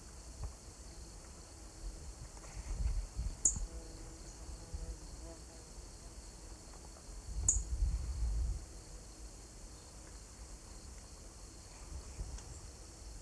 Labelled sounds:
Slate-throated Whitestart (Myioborus miniatus)
- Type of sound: call